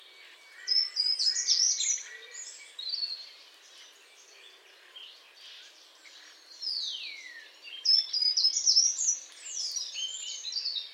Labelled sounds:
Short-toed Treecreeper (Certhia brachydactyla)
- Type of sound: song
- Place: Bernissart, Hainaut, Wallonie, Belgium
- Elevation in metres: 20
- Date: 2021-05-20 07:09